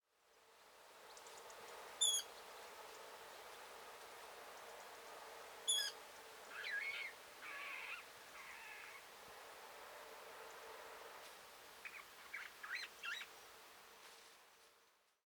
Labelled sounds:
Water Rail (Rallus aquaticus)
- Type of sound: call
- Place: Limoges, Haute-Vienne, Nouvelle-Aquitaine, France
- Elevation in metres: 300
- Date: 2021-10-19 12:32